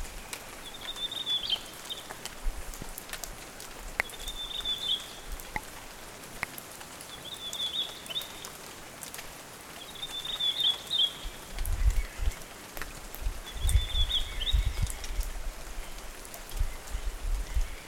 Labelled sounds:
Glossy-black Thrush (Turdus serranus)
- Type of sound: song